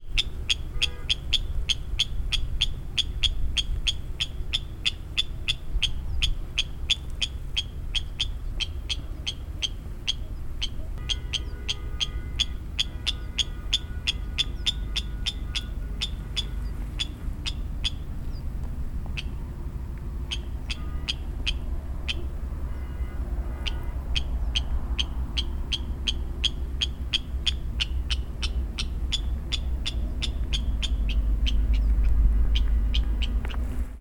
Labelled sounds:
Tibetan Partridge (Perdix hodgsoniae)
- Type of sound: call
- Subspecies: sifanica
- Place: East of Tankor, Zoige Grasslands, Sichuan, China
- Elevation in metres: 3500
- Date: 2017-06-06 09:30